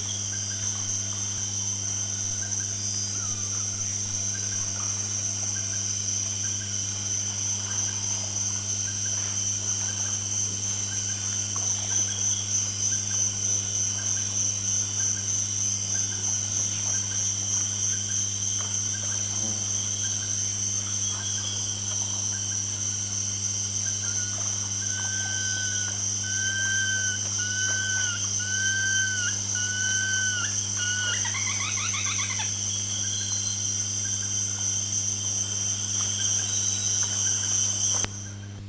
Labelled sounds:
Long-billed Woodcreeper (Nasica longirostris)
- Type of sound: call